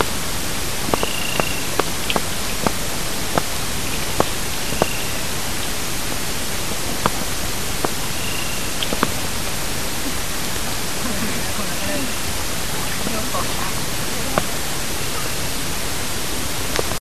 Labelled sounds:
Pale-bellied Tapaculo (Scytalopus griseicollis)